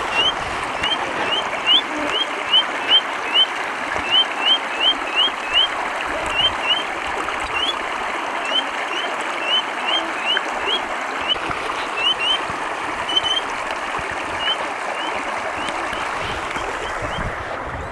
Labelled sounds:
Grey-tailed Tattler (Tringa brevipes)
- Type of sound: alarm call